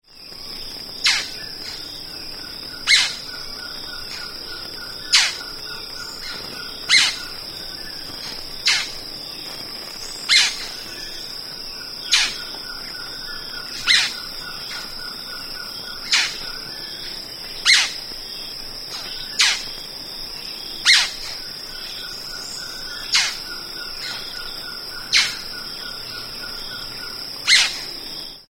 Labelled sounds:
Black-headed Saltator (Saltator atriceps)
- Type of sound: call
- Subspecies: atriceps
- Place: Los Tarrales, Guatemala
- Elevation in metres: 1000
- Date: 2011-04-21 09:00
- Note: Moist evergreen forest. Coffee plantation